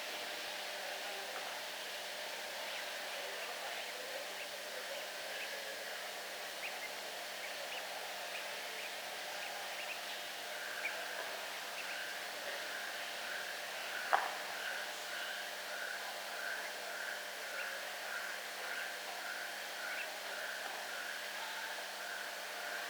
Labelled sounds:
Eurasian Wigeon (Mareca penelope)
- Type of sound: flight call, nocturnal flight call
- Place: Aljarafe (near Sanlúcar la Mayor), Sevilla, Andalucía, Spain
- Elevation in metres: 140
- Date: 2024-03-17 20:50
- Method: in the hand